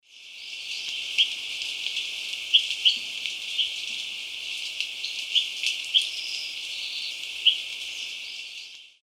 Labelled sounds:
Russet-crowned Warbler (Myiothlypis coronata)
- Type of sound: call
- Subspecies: castaneiceps
- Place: Azuay: Cajas NP (low), Ecuador
- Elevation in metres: 3100